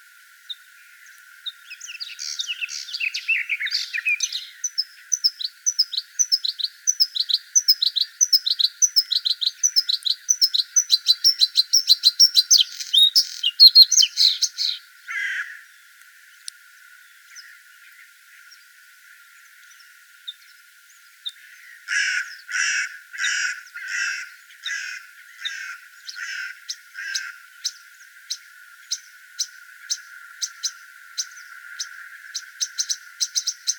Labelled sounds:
Bluethroat (Luscinia svecica)
- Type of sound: song